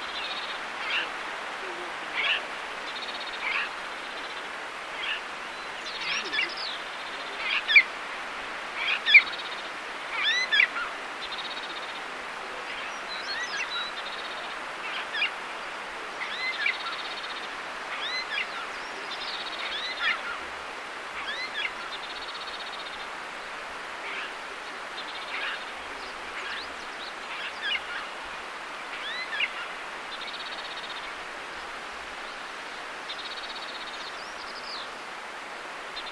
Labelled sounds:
Szechenyi's Monal-Partridge (Tetraophasis szechenyii)
- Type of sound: call